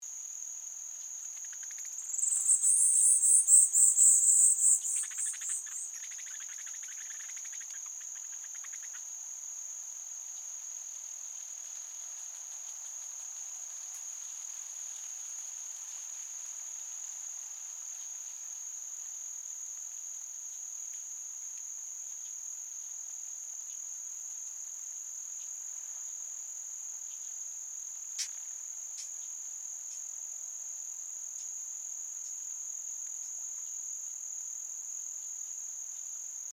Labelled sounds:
Zapata Sparrow (Torreornis inexpectata)
- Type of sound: flight call, song
- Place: La Turba, Cienaga de Zapata, Matanzas, Cuba
- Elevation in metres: 10
- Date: 2014-12-28 09:00